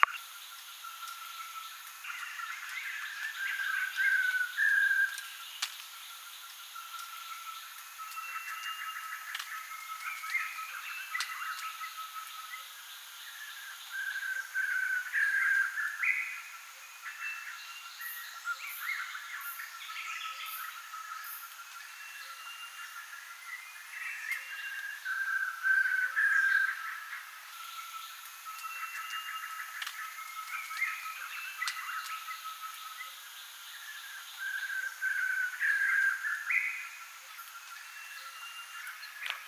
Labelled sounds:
Red-tailed Bristlebill (Bleda syndactylus)
- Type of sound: song
- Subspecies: woosnami
- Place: Buliisa (near Nyabyeya), Masindi, Western Region, Uganda
- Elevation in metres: 1000
- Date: 2018-07-27 07:30
- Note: Natural calls from single individual perched about 4 meters above ground in tree near trail. Compare to similar calls in XC364330 and XC283890 recordings